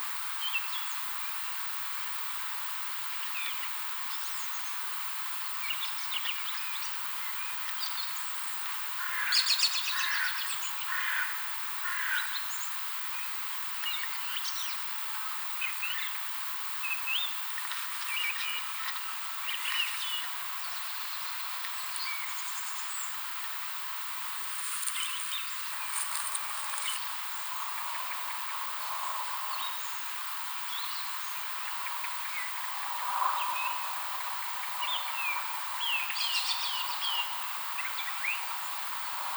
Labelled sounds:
Mistle Thrush (Turdus viscivorus)
- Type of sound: song
- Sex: male
- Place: Aftonvägen, Tullinge, Stockholm, Sweden
- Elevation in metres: 60
- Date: 2024-03-27 16:30
- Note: Amplification, noise filtering